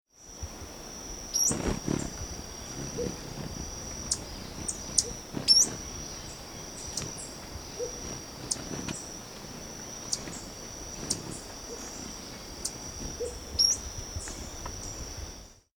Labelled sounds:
Tawny-bellied Hermit (Phaethornis syrmatophorus)
- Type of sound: call
- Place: PN Tatamá, Montezuma trail near Pueblo Rico, Risaralda, Colombia
- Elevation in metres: 1600
- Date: 2010-01-01 11:40